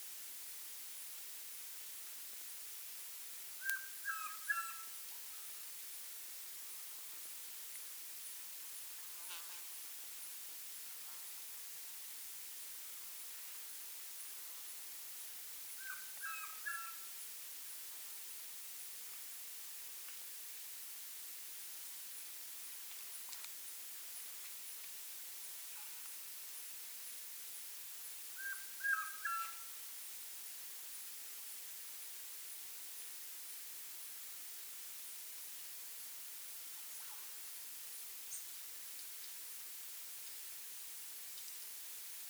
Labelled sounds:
Rusty-tinged Antpitta (Grallaria przewalskii)
- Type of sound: song